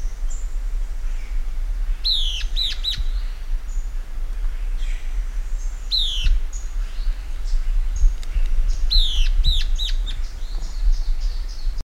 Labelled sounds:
Euler's Flycatcher (Lathrotriccus euleri)
- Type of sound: song